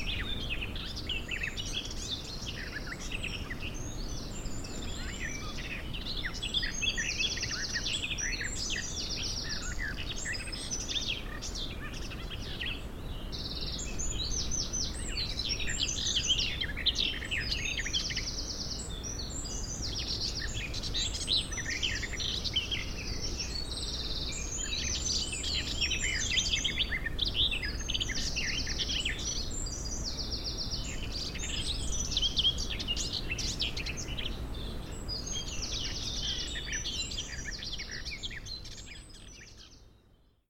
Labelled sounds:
Garden Warbler (Sylvia borin)
- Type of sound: song